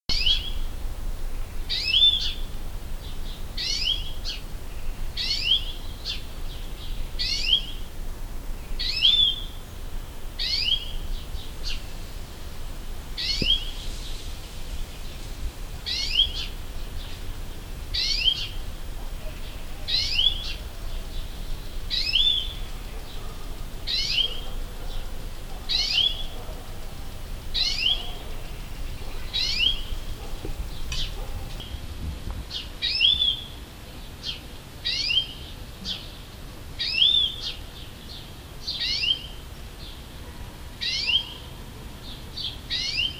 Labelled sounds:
European Greenfinch (Chloris chloris)
- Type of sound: alarm call
- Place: Parentis-en-Born, Landes forest, Aquitaine, France
- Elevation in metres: 40
- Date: 2015-06-21 20:00
- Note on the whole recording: Calls coming from a bush while the neighbour's cat was crossing our garden. We have a nest in a small tree and the chicks hatched some days ago. The adults are very attentive